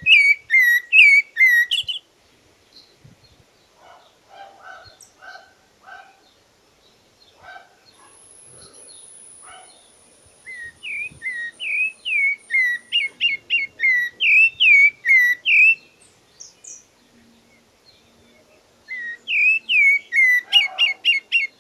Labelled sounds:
Rufous-bellied Thrush (Turdus rufiventris)
- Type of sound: song